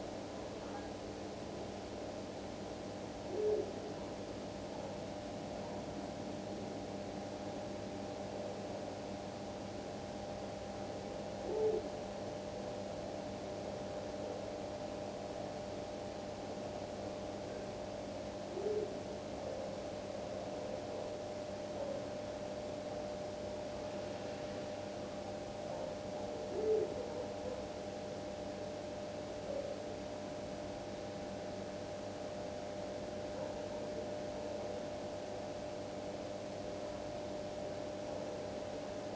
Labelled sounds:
Eurasian Eagle-Owl (Bubo bubo)
- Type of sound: nocturnal flight call